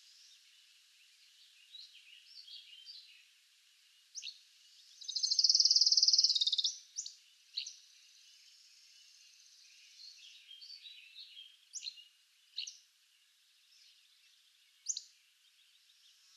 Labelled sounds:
Orange-crowned Warbler (Leiothlypis celata)
- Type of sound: song